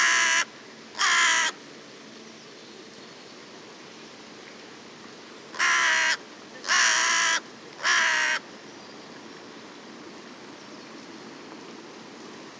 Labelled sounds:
Carrion Crow (Corvus corone)
- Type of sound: call